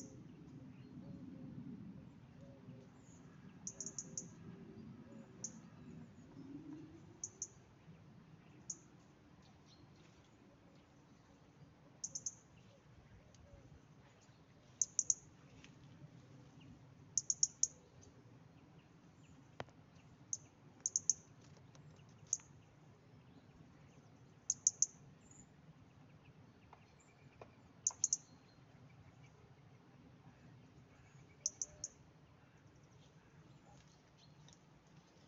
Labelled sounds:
European Robin (Erithacus rubecula)
- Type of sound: call